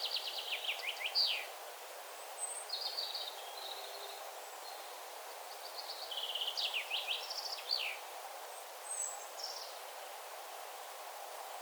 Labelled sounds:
European Robin (Erithacus rubecula)
- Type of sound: song